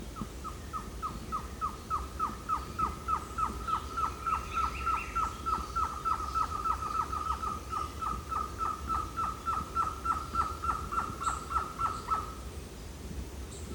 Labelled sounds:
Surucua Trogon (Trogon surrucura)
- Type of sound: song